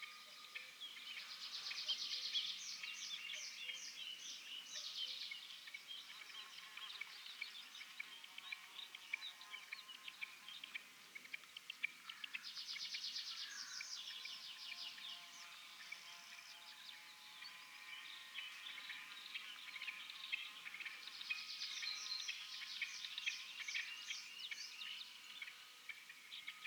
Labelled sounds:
Rock Partridge (Alectoris graeca)
- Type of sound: subsong